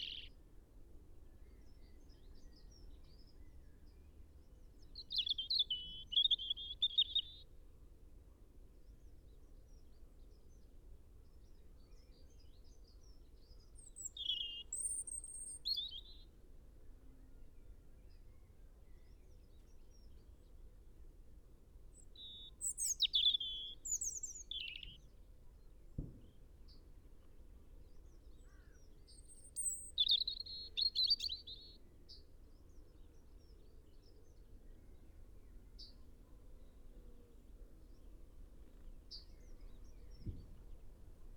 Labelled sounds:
European Robin (Erithacus rubecula)
- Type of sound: song